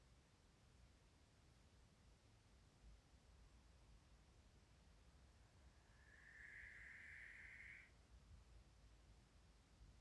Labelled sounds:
Western Barn Owl (Tyto alba)
- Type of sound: call
- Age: adult
- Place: Saint-Arailles, Gers, Occitanie, France
- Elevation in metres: 170
- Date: 2024-01-27 20:00
- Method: in the hand
- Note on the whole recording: a Kerkuil! A real birthday present. The fifth owl species around the house. Indeed, cheers!